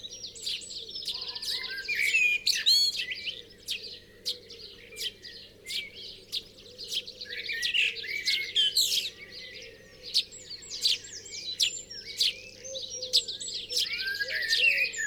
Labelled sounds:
Common Blackbird (Turdus merula)
- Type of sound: song